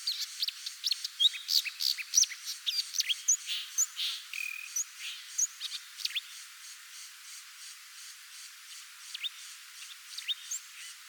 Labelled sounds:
Marsh Warbler (Acrocephalus palustris)
- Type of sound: song